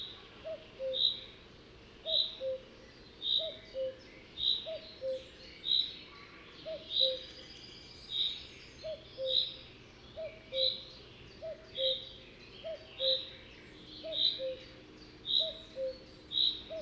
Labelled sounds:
Common Cuckoo (Cuculus canorus)
- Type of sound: song
- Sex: male
- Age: adult
- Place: Arrondissement de Commercy (near Lachaussée), Meuse, Grand Est, France
- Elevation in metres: 220
- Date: 2023-06-05 11:00